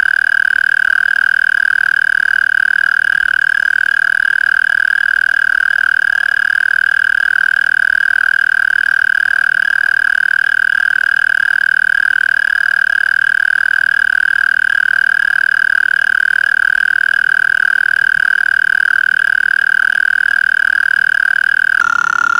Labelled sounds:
European mole cricket (Gryllotalpa gryllotalpa)
- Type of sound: calling song